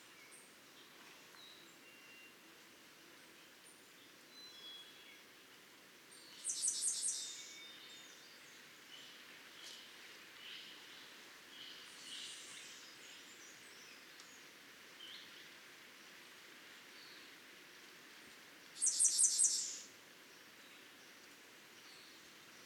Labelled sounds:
Peg-billed Finch (Acanthidops bairdi)
- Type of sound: song